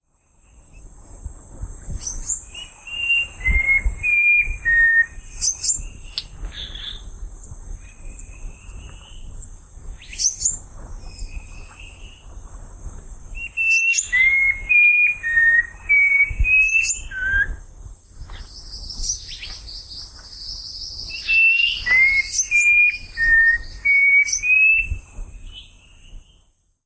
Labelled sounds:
Sooty-capped Babbler (Malacopteron affine)
- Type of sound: song
- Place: Johor, Panti Forest Reserve, Malaysia
- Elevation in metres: 30
- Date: 2012-08-12 08:00